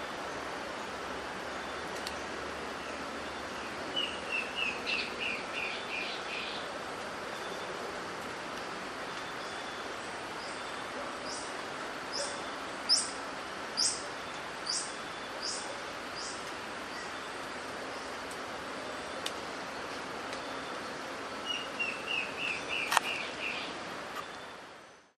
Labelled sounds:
Peruvian Warbling Antbird (Hypocnemis peruviana)
- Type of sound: song